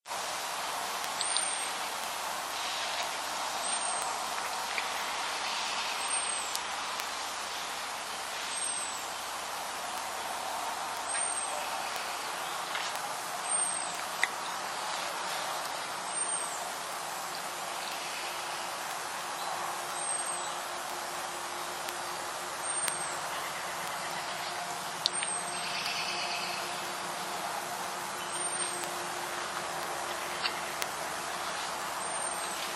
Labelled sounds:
American Robin (Turdus migratorius)
- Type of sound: alarm call
- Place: United States My old yard, Croton, New York, United States
- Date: 2011-05-04 18:00